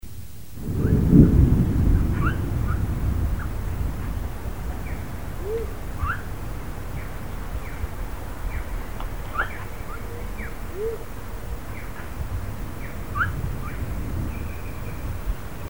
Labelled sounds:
Crested Oropendola (Psarocolius decumanus)
- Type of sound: call
- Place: Reserva Los Besotes_Vereda Los Besotes (Cerro Los Besotes), municipio Valledupar, Cesar, Colombia
- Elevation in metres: 430
- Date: 2001-05-22 10:19